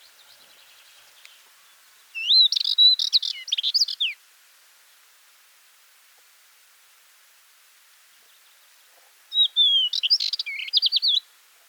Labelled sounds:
Spectacled Warbler (Curruca conspicillata)
- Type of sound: song